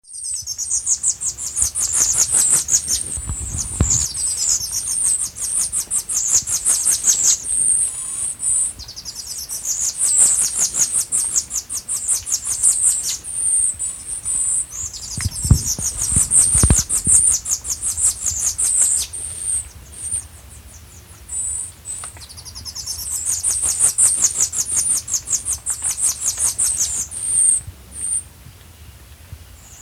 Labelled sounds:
Tanager Finch (Oreothraupis arremonops)
- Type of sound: song
- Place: Tandayapa Valley, Pichincha, Ecuador
- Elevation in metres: 2250